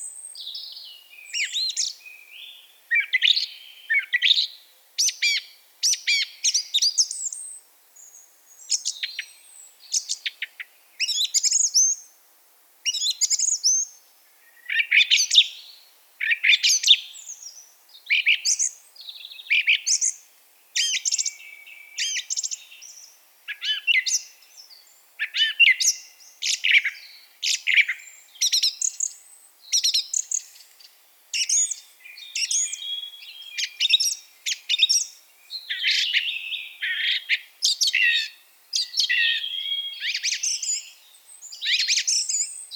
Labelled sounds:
Song Thrush (Turdus philomelos)
- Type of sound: song